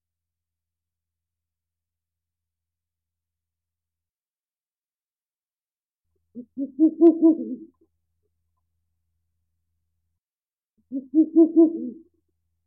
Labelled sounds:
Ural Owl (Strix uralensis)
- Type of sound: call